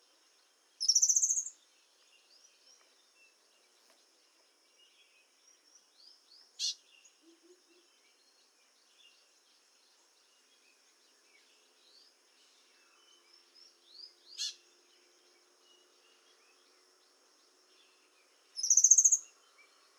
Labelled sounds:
White-bellied Erpornis (Erpornis zantholeuca)
- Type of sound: call
- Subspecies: griseiloris
- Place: Pak Sha O, Sai Kung District, New Territories, Hong Kong, China
- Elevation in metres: 70
- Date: 2020-05-09 11:00
- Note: Foraging bird in evergreen broadleaf secondary woodland. 8dB NR 12dB HP 800Hz